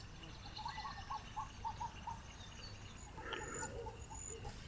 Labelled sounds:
Bare-faced Ibis (Phimosus infuscatus)
- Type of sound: flight call
- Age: adult
- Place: Taquaral de Goiás, Taquaral de Goiás, Goiás, Brazil
- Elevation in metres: 750
- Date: 2022-11-15 8:19
- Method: in the hand